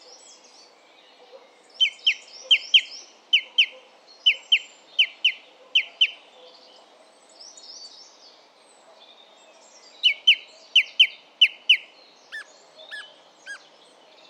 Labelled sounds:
Song Thrush (Turdus philomelos)
- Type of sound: song